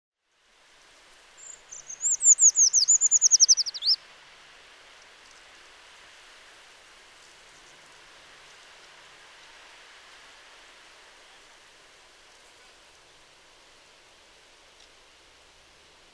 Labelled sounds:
Eurasian Treecreeper (Certhia familiaris)
- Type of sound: song
- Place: Büllingen, Liège, Wallonie, Belgium
- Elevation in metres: 550
- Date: 2021-02-19 15:30